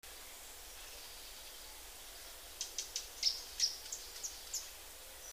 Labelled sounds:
European Pied Flycatcher (Ficedula hypoleuca)
- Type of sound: call
- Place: arroyo algarbe, hinojos, huelva, andalucía, Spain
- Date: 2016-09-20